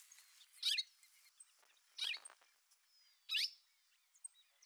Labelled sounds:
Red-crested Cardinal (Paroaria coronata)
- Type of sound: call
- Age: adult
- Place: Barra do Quaraí, Rio Grande do Sul, Brazil
- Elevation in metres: 50
- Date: 2023-07-28